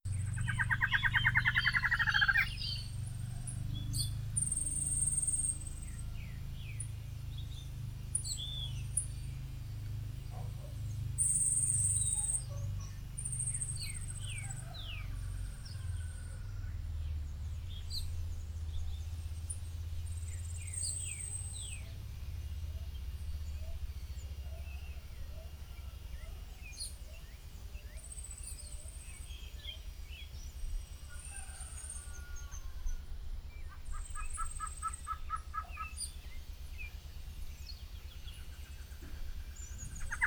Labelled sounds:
Barred Antshrike (Thamnophilus doliatus)
- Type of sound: song
- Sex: female
- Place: El Valle de Antón, Coclé Province, Panama
- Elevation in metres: 600
- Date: 2017-05-19 08:02
- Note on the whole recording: Female bird song. She was foraging and singing (e.g., 0:00, 0:39) about 4 to 5 m from me, in some small trees. Presumably the male was singing (e.g., 0:38, 1:20) farther away. She didn't always sing within 1 to 2 seconds from when he did, but she never sang without his singing first, at least during the 10 songs I heard. This recording is joined from three recordings taken within about 5 minutes